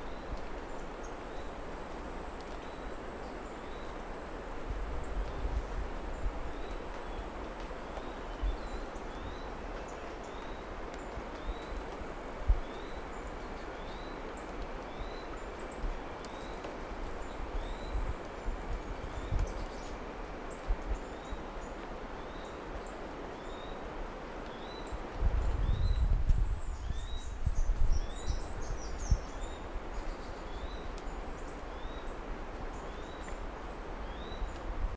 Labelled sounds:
Three-striped Warbler (Basileuterus tristriatus)
- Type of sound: call